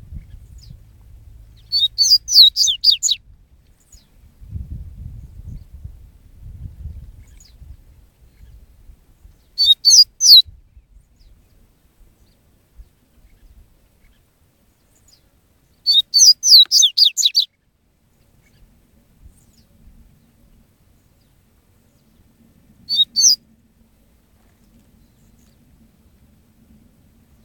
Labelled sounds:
Yellow-bellied Seedeater (Sporophila nigricollis)
- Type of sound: song